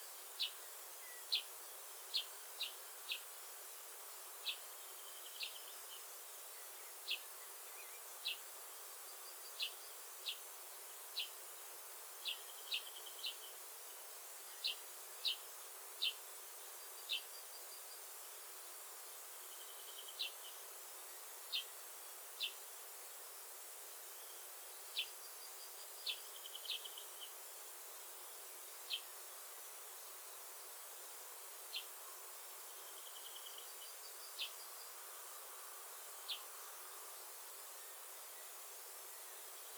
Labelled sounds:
Eurasian Tree Sparrow (Passer montanus)